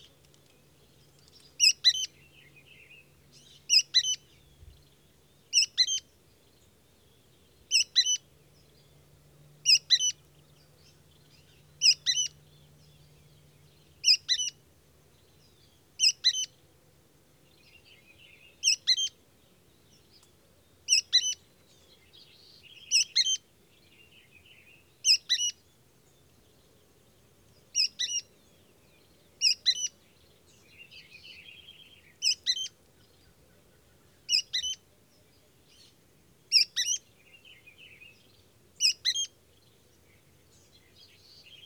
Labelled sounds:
Sooty-fronted Spinetail (Synallaxis frontalis)
- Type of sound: song